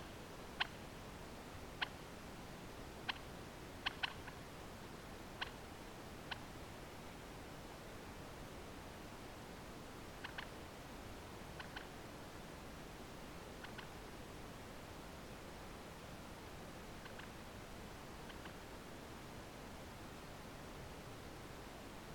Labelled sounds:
Common Moorhen (Gallinula chloropus)
- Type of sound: nocturnal flight call